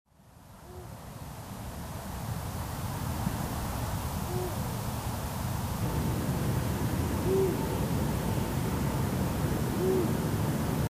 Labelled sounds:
Eurasian Eagle-Owl (Bubo bubo)
- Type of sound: call, song
- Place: Mallemort, Bouches-du-Rhône, Provence-Alpes-Côte d'Azur, France
- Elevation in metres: 120
- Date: 2016-11-19 21:00